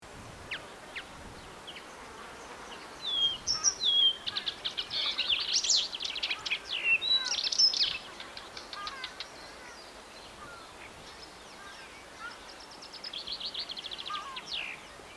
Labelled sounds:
Blyth's Reed Warbler (Acrocephalus dumetorum)
- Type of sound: song
- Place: Pinneberg (near Heligoland), Schleswig-Holstein, Germany
- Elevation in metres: 20
- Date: 2011-06-11 10:00
- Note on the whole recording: accepted by DSK